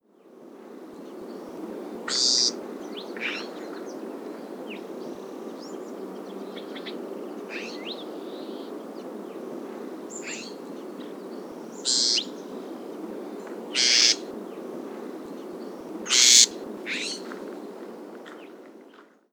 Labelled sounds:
Bewick's Wren (Thryomanes bewickii)
- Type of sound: alarm call
- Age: adult
- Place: Coon Creek Trail, Montana de Oro State Park, California, United States
- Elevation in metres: 50
- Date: 2022-05-22 9:12